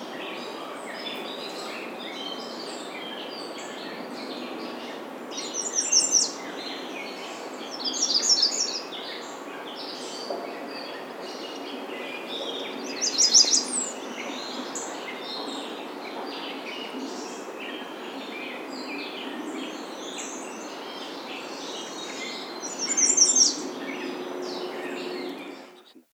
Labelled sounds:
American Redstart (Setophaga ruticilla)
- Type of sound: song